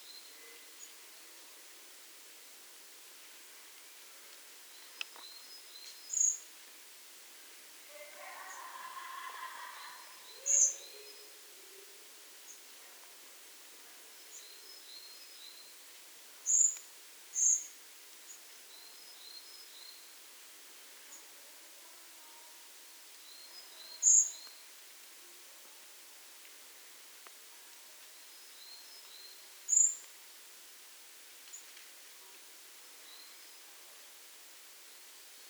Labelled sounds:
Eurasian Treecreeper (Certhia familiaris)